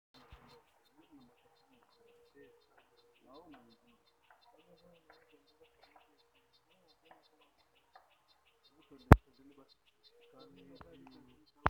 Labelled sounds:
Black-throated Wattle-eye (Platysteira peltata)
- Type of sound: song
- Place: Arumeru, Arusha Region, Tanzania
- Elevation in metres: 1200
- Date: 2017-09-07 10:52